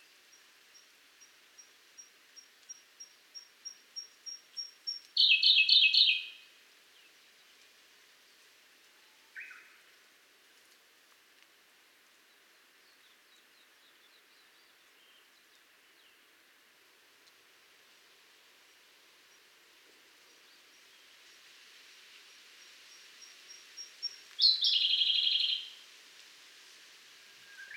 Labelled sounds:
Siberian Blue Robin (Larvivora cyane)
- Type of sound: song